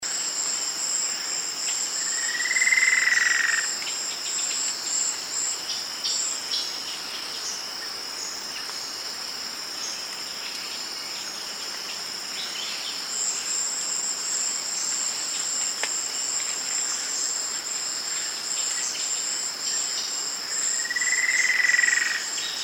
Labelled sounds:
Spot-backed Antwren (Herpsilochmus dorsimaculatus)
- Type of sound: song
- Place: São Gabriel da Cachoeira, Amazonas, Brazil
- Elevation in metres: 70
- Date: 1998-12-21 09:33
- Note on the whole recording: right bank of rio Negro - terra firme forest, with thick undergrowth around treefall - with mixed flock